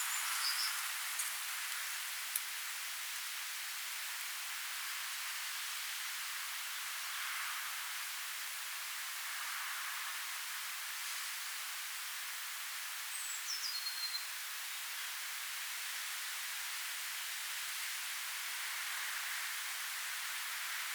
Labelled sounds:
Eurasian Blue Tit (Cyanistes caeruleus)
- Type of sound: song